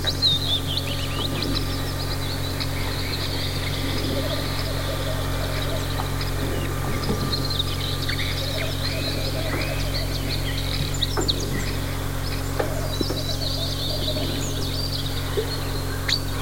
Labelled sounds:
Black Grouse (Lyrurus tetrix)
- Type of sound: song
- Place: Takenetorp, Högboda, Värmland, Sweden
- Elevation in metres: 150
- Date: 1997-05-17 09:30